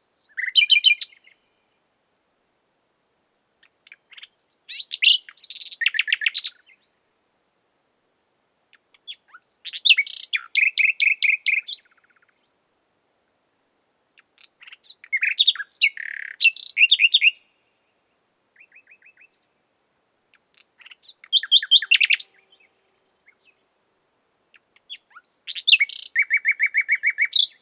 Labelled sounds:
Common Nightingale (Luscinia megarhynchos)
- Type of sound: song